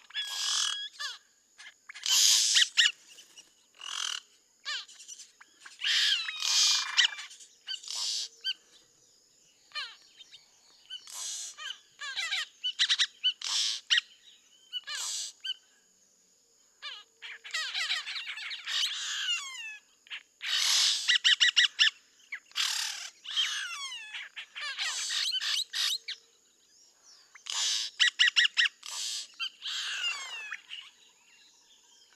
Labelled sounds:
Yellow-rumped Cacique (Cacicus cela)